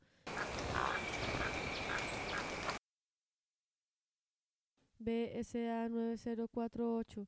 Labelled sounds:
White-throated Toucanet (Aulacorhynchus albivitta)
- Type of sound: song
- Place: Colombia Sisavita, Carrizal, Cucutilla, Norte de Santander, Colombia
- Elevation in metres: 2150
- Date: 2002-03-31